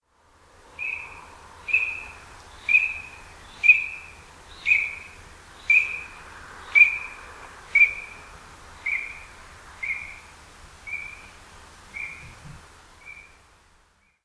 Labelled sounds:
Eurasian Teal (Anas crecca)
- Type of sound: song
- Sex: male
- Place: Vuontee, Laukaa, Central Finland, Finland
- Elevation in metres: 90
- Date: 2010-04-24 07:00